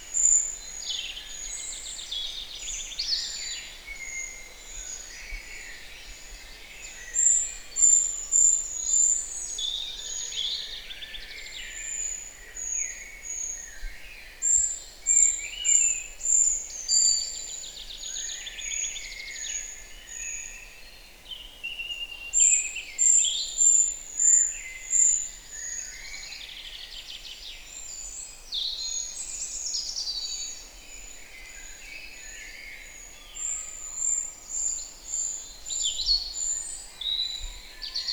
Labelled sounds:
Eurasian Treecreeper (Certhia familiaris)
- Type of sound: dawn song